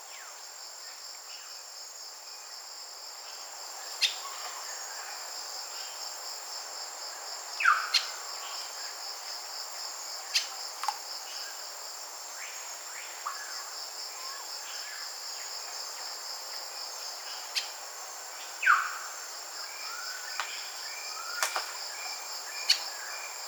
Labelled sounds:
Pacific Swallow (Hirundo tahitica)